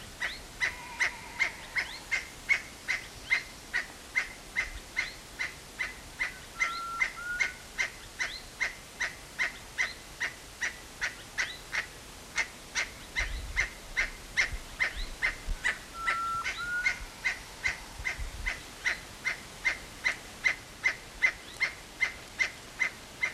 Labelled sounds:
White-throated Toucanet (Aulacorhynchus albivitta)
- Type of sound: song